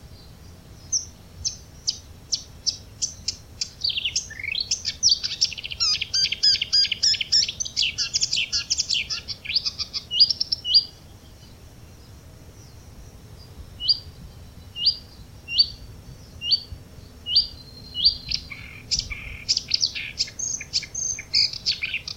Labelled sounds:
Marsh Warbler (Acrocephalus palustris)
- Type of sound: song